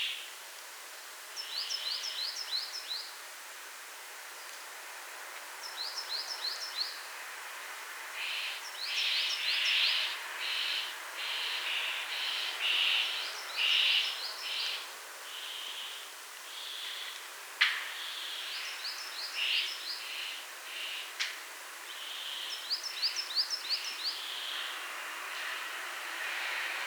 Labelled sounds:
Corsican Nuthatch (Sitta whiteheadi)